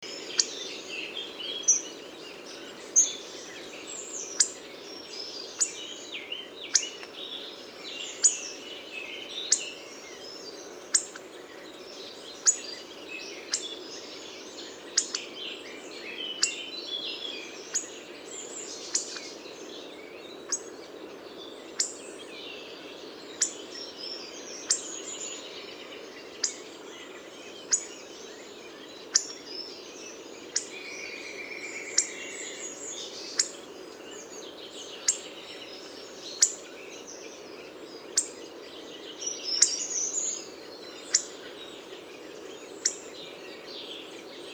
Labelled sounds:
Hawfinch (Coccothraustes coccothraustes)
- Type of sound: call
- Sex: male
- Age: adult
- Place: Argelès-sur-Mer, Pyrénées-Orientales, Occitanie, France
- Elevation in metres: 850
- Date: 2020-03-05 07:30